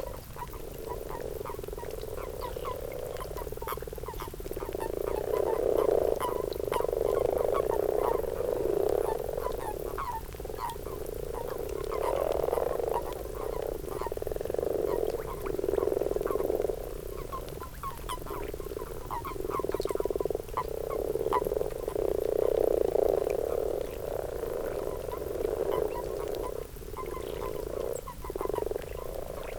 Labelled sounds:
Common Frog (Rana temporaria)
- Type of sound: advertisement call